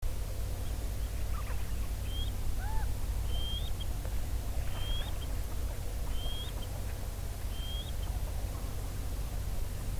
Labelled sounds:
Black-necked Grebe (Podiceps nigricollis)
- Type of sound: song
- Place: Abzelilovskiy rayon, Respublika Bashkortostan, Russian Federation
- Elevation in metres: 400
- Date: 2016-05-06 09:30